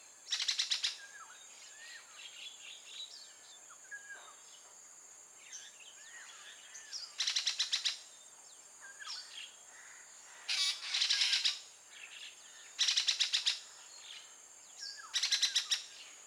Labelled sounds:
Long-tailed Parakeet (Psittacula longicauda)
- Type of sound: call
- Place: Kranji Marshes, Singapore
- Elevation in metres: 10
- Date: 2022-12-24 09:10